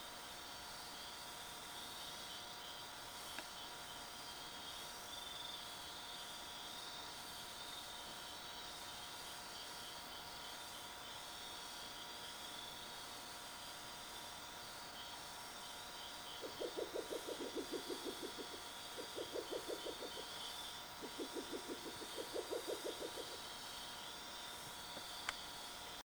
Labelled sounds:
Spectacled Owl (Pulsatrix perspicillata)
- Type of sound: song